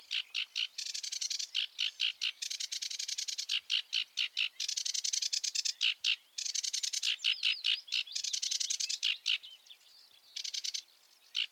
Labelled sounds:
Sedge Warbler (Acrocephalus schoenobaenus)
- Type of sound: song
- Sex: male
- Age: adult
- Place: Boismont, Somme, Hauts-de-France, France
- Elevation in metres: 10
- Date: 2020-04-16 13:07